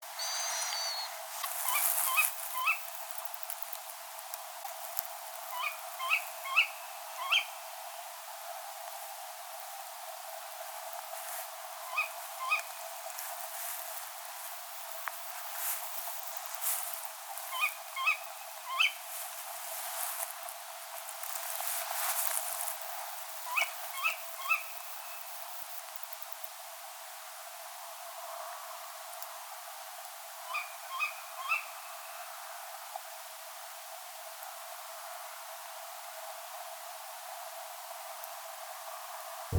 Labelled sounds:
Tawny Owl (Strix aluco)
- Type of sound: begging call, flight call
- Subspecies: aluco
- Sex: female
- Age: juvenile
- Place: Novokhopyorsky District, Voronezhskaya oblast, Russian Federation
- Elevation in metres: 80
- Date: 2014-08-26 04:30